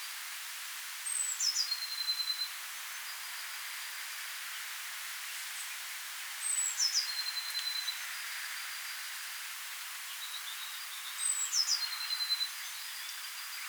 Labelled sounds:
Eurasian Blue Tit (Cyanistes caeruleus)
- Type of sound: song